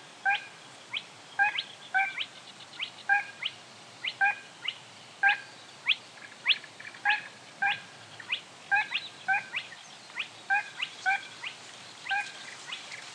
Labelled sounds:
Little Crake (Zapornia parva)
- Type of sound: song